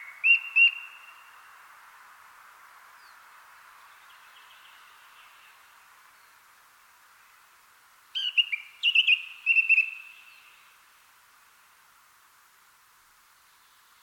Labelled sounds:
Song Thrush (Turdus philomelos)
- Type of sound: song